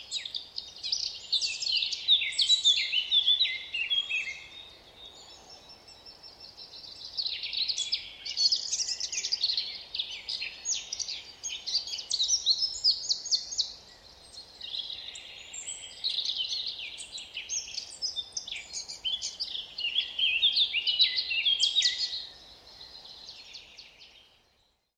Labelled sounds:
Eurasian Blackcap (Sylvia atricapilla)
- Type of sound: song